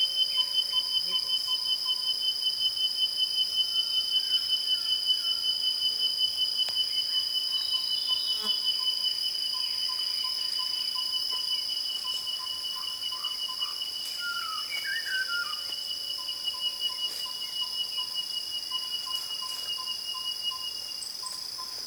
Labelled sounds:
Olive-green Camaroptera (Camaroptera chloronota)
- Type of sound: song